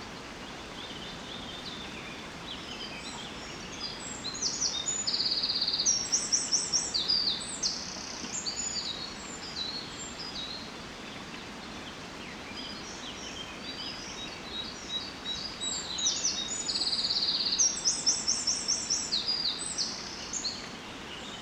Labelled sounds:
Eurasian Wren (Troglodytes troglodytes)
- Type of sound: song